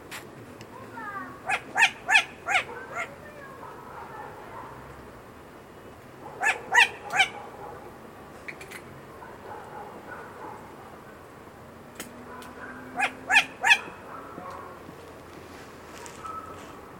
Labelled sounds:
Long-eared Owl (Asio otus)
- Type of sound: call
- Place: Kraków, Kraków, małopolskie, Poland
- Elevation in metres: 10
- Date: 2015-06-14 21:30